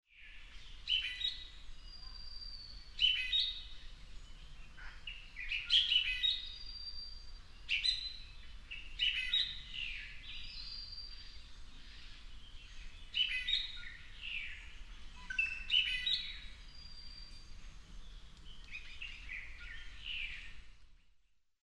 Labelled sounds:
Chestnut Bulbul (Hemixos castanonotus)
- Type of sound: song
- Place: Hangzhou Botanical Garden, Zhejiang, China
- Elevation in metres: 20
- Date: 2019-06-02 09:50
- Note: Song given from canopy of broadleaf forest